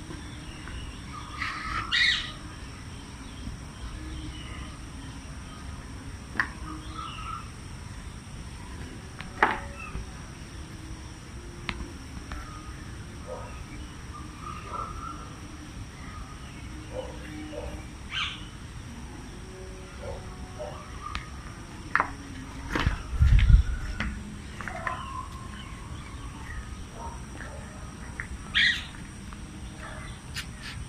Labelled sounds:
Asian Koel (Eudynamys scolopaceus)